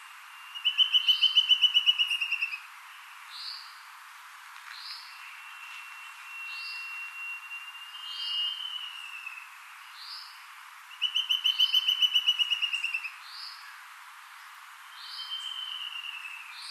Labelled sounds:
Rufous-backed Antvireo (Dysithamnus xanthopterus)
- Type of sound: song
- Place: Itatiaia National Park - Agulhas Negras road, Brazil
- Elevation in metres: 1600
- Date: 2015-12-17 07:45
- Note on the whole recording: two ind. singing